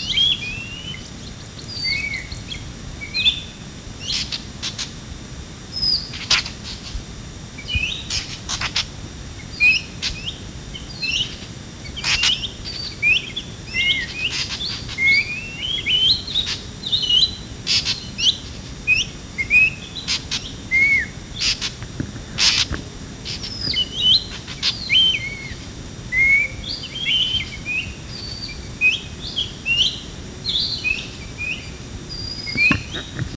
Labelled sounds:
Bronzed Drongo (Dicrurus aeneus)
- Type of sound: call